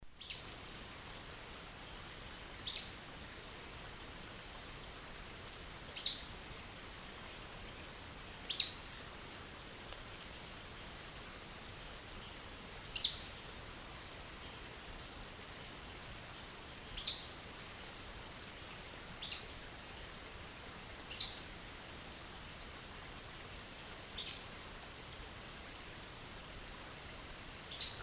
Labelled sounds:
Tawny-throated Leaftosser (Sclerurus mexicanus)
- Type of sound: call
- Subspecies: mexicanus
- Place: Parque Nacional La Tigra (Jutiapa Centro de Visitantes), Francisco Morazan, Honduras
- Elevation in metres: 1900
- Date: 2014-09-28 05:42